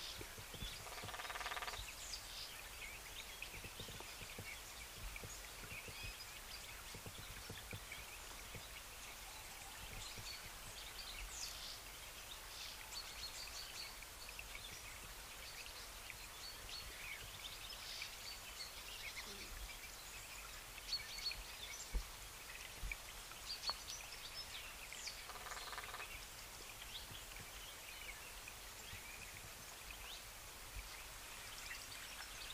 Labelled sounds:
Lesser Spotted Woodpecker (Dryobates minor)